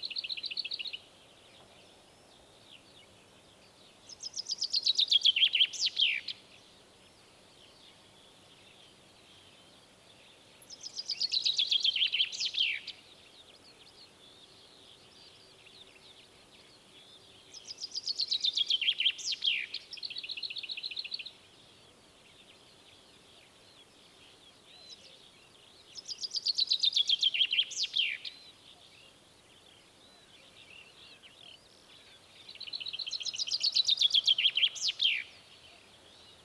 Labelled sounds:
Common Chaffinch (Fringilla coelebs)
- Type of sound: song